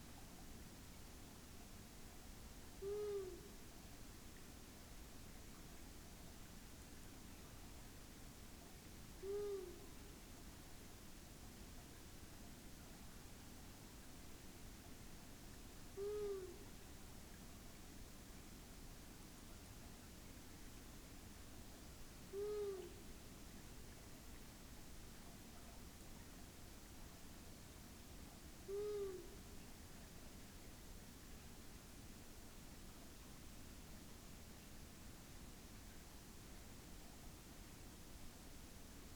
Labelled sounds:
Long-eared Owl (Asio otus)